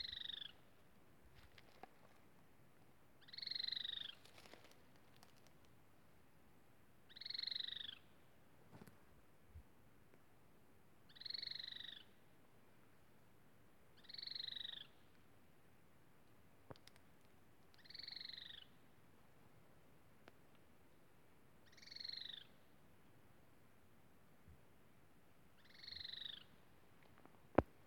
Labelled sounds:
Perija Tapaculo (Scytalopus perijanus)
- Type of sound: call